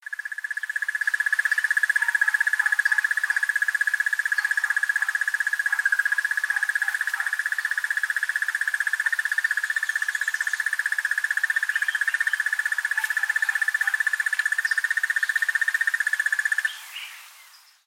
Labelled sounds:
Crested Barbet (Trachyphonus vaillantii)
- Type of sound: song
- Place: Near Port Alfred, Eastern Cape, South Africa
- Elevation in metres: 90
- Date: 2019-03-18 16:28
- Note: Calling from pine trees bordering a farm garden